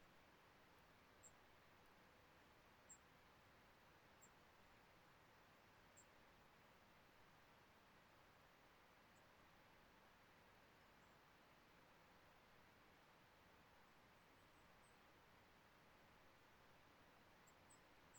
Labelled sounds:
Spotted Flycatcher (Muscicapa striata)